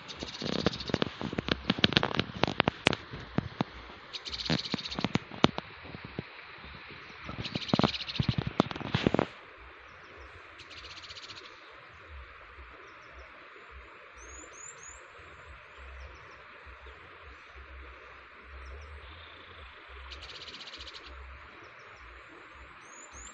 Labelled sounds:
Red-cheeked Cordon-bleu (Uraeginthus bengalus)
- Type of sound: call
- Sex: female
- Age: adult
- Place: Mandegee farm, oloitoktok, Kenya
- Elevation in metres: 1500
- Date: 2021-12-19 8:31
- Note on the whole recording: calling while preening